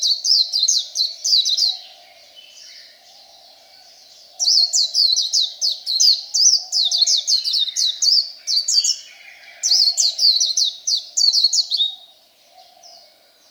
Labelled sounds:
Swinhoe's White-eye (Zosterops simplex)